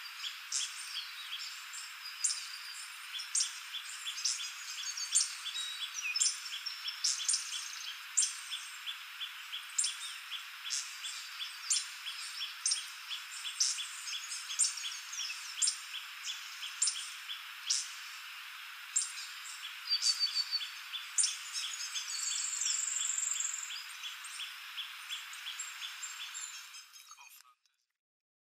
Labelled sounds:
Sparkling Violetear (Colibri coruscans)
- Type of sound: song